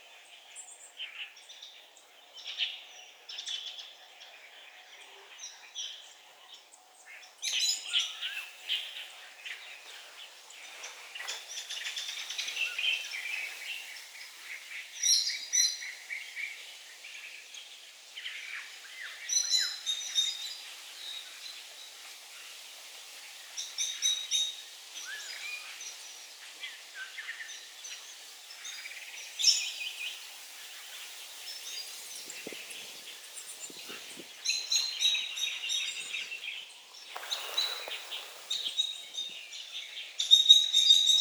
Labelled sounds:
Yellow-bellied Tit (Pardaliparus venustulus)
- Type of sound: call